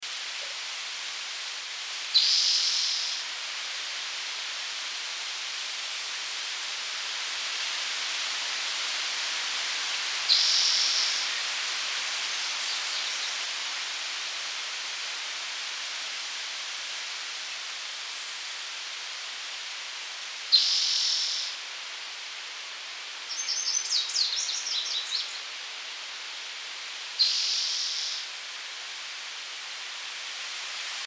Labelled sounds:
Spotted Towhee (Pipilo maculatus)
- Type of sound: call
- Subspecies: oregonus
- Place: Black Canyon, Yakima County, Washington, United States
- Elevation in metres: 700
- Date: 2015-06-19 07:52